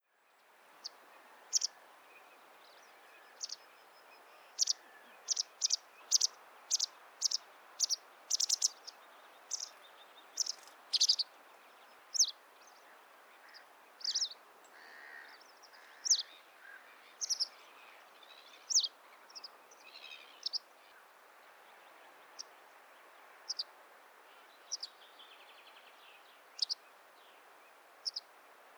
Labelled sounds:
White Wagtail (Motacilla alba)
- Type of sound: call, flight call
- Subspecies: alba
- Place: Kalana, Hiiumaa vald, Hiiu maakond, Estonia
- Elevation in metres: 0
- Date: 2019-04-30 08:30